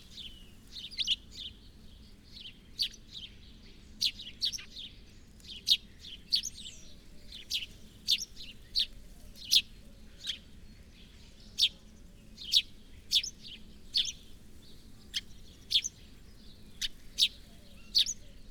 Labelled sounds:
Eurasian Tree Sparrow (Passer montanus)
- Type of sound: call